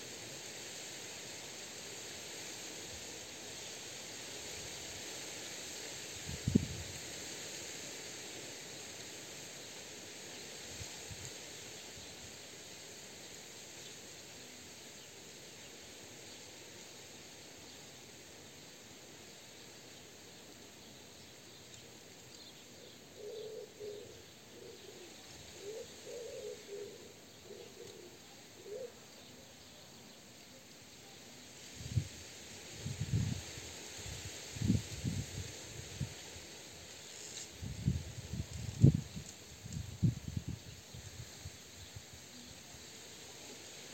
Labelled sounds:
Common Wood Pigeon (Columba palumbus)
- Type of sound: song